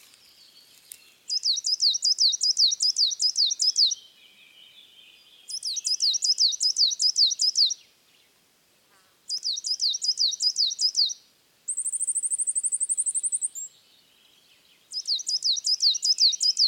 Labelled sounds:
Coal Tit (Periparus ater)
- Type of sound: song